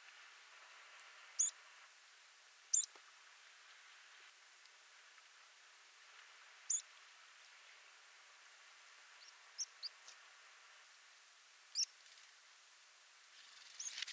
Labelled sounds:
European Rock Pipit (Anthus petrosus)